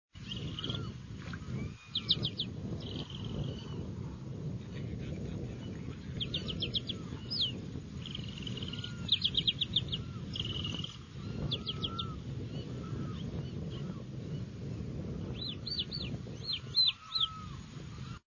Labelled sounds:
Unicolored Blackbird (Agelasticus cyanopus)
- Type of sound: song
- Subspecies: cyanopus
- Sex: female, male
- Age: juvenile
- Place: Estancia S. Juan Poriahu, Corrientes -27.42, -57.11, Argentina
- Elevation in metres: 70
- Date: 1998-05-23 10:00
- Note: Songs and calls of a juvenile, one of a group of 8 blackbirds in female-looking yellow-bellied plumage. However, this singing bird could be a juvenile male still keeping the female plumage. For what I saw in sexed museum skins (particularly Museo Rivadavia Argentina, a good series in the Museum at San Lorenzo Paraguay) males molt slowly into the full black plumage and may retain the yellow-striped underparts for weeks or months